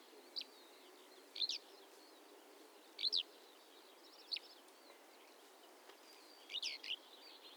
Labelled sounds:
Eurasian Skylark (Alauda arvensis)
- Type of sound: flight call
- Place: Gmina Rydzyna (near Dąbcze), leszczyński, Wielkopolskie, Poland
- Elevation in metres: 90
- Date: 2020-05-16 18:57
- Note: Recording modifications: gain +8 dB. ZOOM H1n. Modified using Audacity Weather and other conditions: Sunny, clear sky